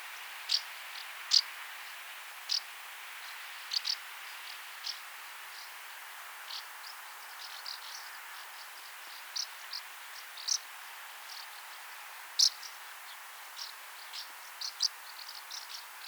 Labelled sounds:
Common House Martin (Delichon urbicum)
- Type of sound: call, flight call
- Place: Gemeinde Schlins (near Schlins), Feldkirch, Vorarlberg, Austria
- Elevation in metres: 500
- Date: 2021-08-08 09:30
- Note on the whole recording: flying over meadows, feeding